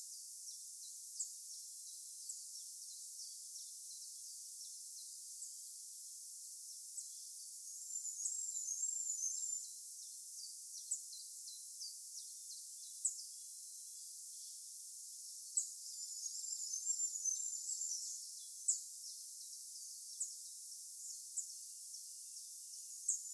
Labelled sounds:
Goldcrest (Regulus regulus)
- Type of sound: song